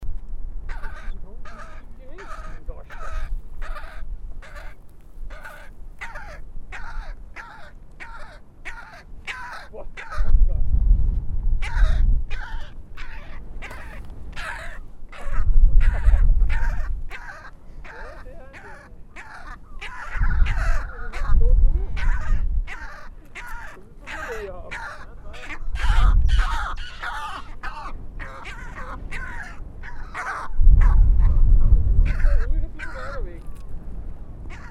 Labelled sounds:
Brown Skua (Stercorarius antarcticus)
- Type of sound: alarm call
- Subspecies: antarcticus
- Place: Isla Pinguino, Puerto Deseado, Santa Cruz, Argentina
- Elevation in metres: 4
- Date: 2010-12-05 10:00
- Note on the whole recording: Nesting